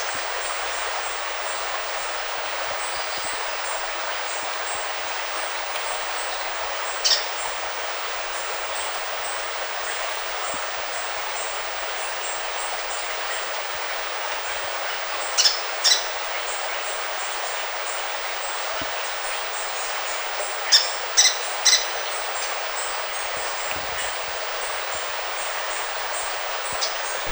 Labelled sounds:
Oustalet's Tyrannulet (Phylloscartes oustaleti)
- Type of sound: call